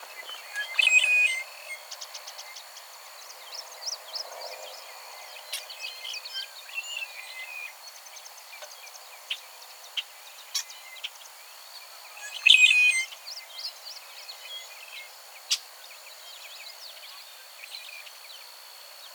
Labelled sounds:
Red-winged Blackbird (Agelaius phoeniceus)
- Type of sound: song
- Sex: male
- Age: adult
- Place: Privanzas Los Mochis Ahome, Sinaloa, Mexico
- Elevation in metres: 10
- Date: 2020-06-07 08:00